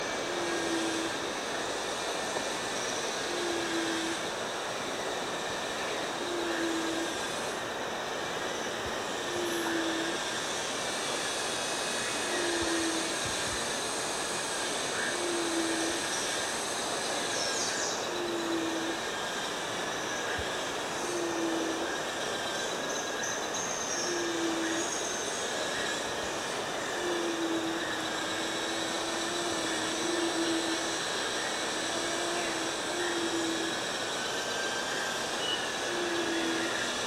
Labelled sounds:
Ruddy Quail-Dove (Geotrygon montana)
- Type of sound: song
- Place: Boa Nova humid area, Bahia, Brazil
- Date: 2004-02-05 09:30
- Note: ID certainty 100%. (Archiv. tape 308 side A track 13 seq. A)